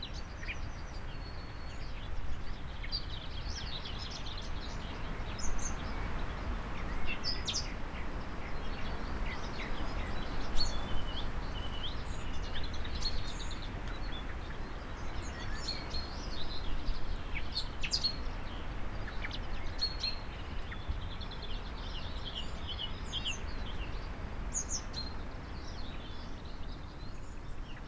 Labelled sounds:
Common Blackbird (Turdus merula)